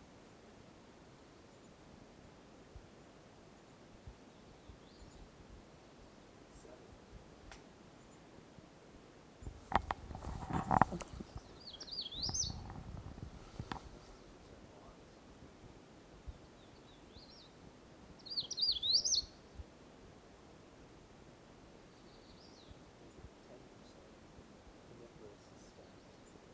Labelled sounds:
Magnolia Warbler (Setophaga magnolia)
- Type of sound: song